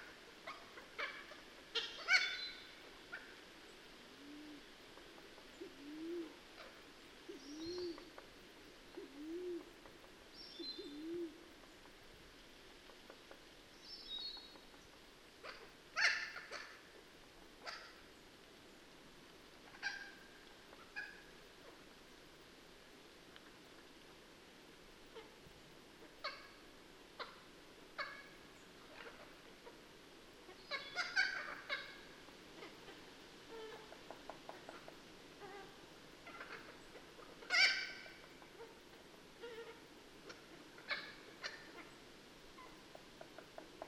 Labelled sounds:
Band-tailed Pigeon (Patagioenas fasciata)
- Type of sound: song